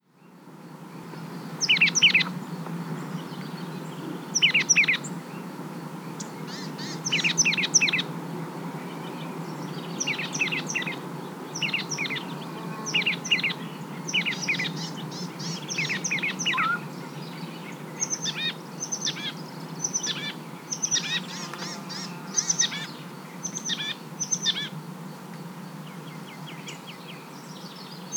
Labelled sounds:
Oak Titmouse (Baeolophus inornatus)
- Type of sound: call, song
- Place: California (near Greenfield), Monterey County, California, United States
- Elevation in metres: 650
- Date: 2017-04-23 10:48